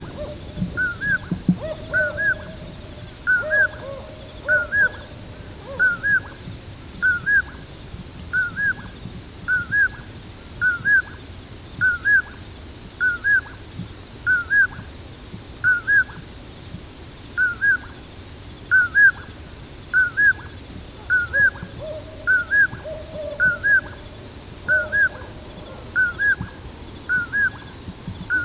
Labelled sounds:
Common Poorwill (Phalaenoptilus nuttallii)
- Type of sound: song
- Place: Angeles Crest Highway mile 40.4, San Gabriel Mountains, Los Angeles County, California, United States
- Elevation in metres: 1400
- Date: 2016-04-29 22:46
- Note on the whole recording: Recorded in an area with extensive chaparral on a south-facing slope. The spotted owl was calling from a north-facing slope in a wooded canyon 300-400 m to the south. The microphone was pointed at the owl; a poorwill happened to be calling relatively closely from more or less along the line of sight to the owl. A great horned owl is also audible off the to the west. I used playback for the spotted owl (strix occidentalis occidentalis) but not for the poorwills. Equipment: Sony PCM-M10 recorder, Sennheiser ME62 microphone, and a Telinga 22 inch dish. Modifications to the file: cropped